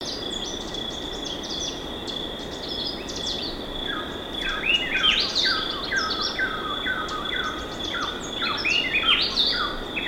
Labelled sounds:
Chestnut Wood Quail (Odontophorus hyperythrus)
- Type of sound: song
- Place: Parque Municipal Campoalegre, Campoalegrito, Santa Rosa de Cabal, Risaralda, Colombia
- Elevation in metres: 2300
- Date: 2004-03-01